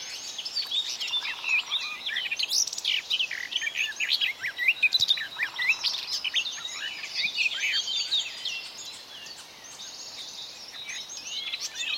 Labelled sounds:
Garden Warbler (Sylvia borin)
- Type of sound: song